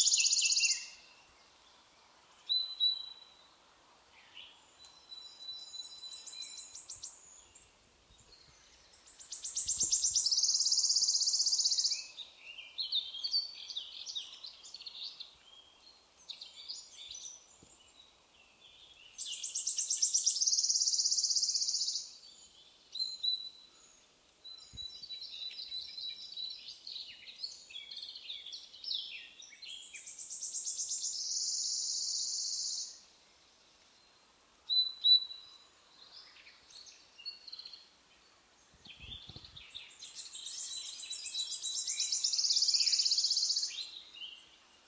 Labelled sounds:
Wood Warbler (Phylloscopus sibilatrix)
- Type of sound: song